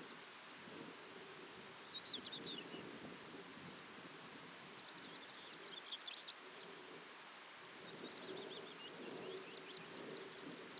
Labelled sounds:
Water Pipit (Anthus spinoletta)
- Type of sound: song